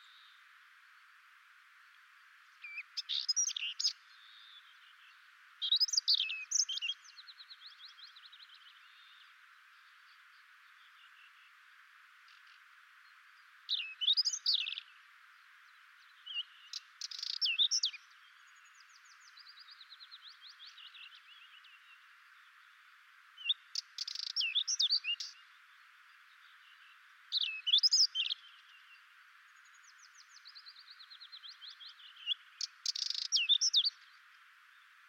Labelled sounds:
Whinchat (Saxicola rubetra)
- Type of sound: song